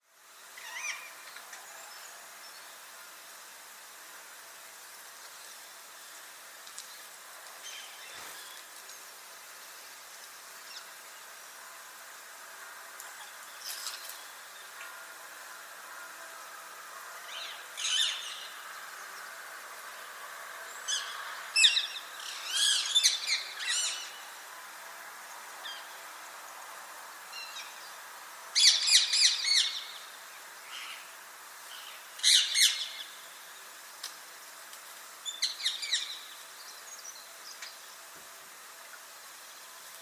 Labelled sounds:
Rose-ringed Parakeet (Psittacula krameri)
- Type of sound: call, conflict call
- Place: Langgewann, Heidelberg, Baden-Württemberg, DE, Germany
- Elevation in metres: 110
- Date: 2021-03-28 7:55